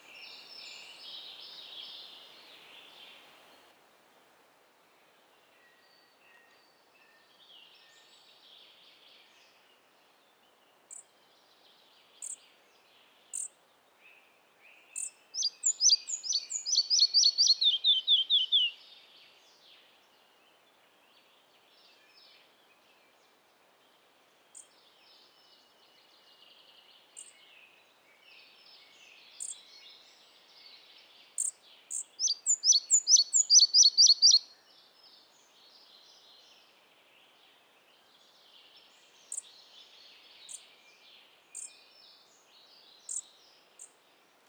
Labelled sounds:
Red-breasted Flycatcher (Ficedula parva)